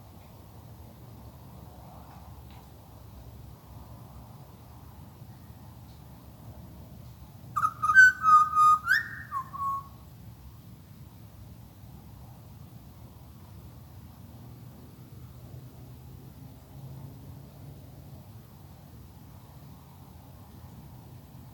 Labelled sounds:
Pied Butcherbird (Cracticus nigrogularis)
- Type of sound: dawn song